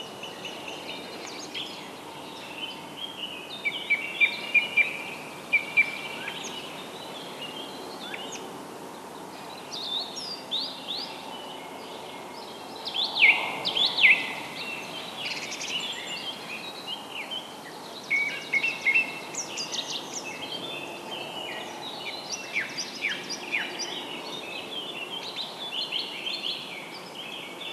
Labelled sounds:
Song Thrush (Turdus philomelos)
- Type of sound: song